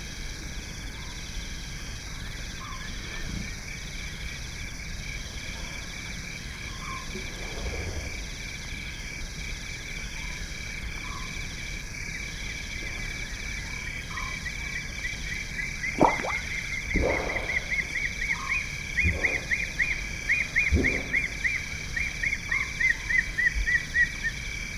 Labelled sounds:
Spotted Thick-knee (Burhinus capensis)
- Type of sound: song